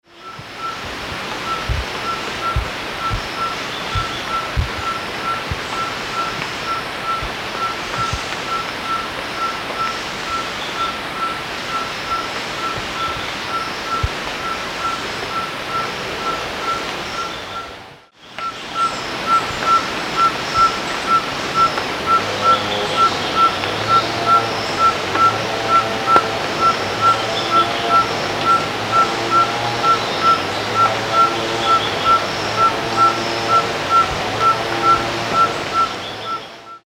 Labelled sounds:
Cloud-forest Pygmy Owl (Glaucidium nubicola)
- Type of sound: song
- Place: Carchi: Chilma, Ecuador
- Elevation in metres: 1965
- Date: 2002-03-08 08:00